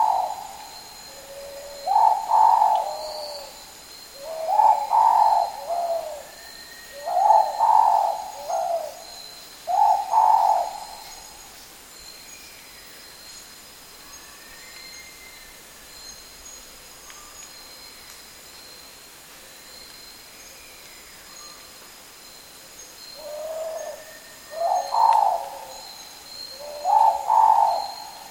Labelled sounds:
Ochre-bellied Boobook (Ninox ochracea)
- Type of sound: song